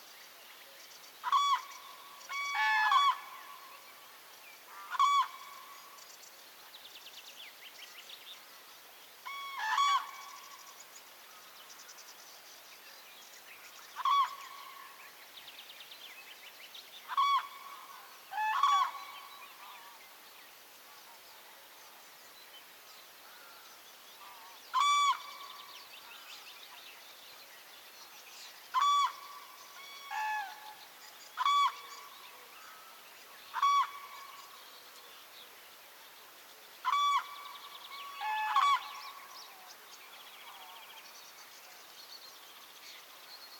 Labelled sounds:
Common Crane (Grus grus)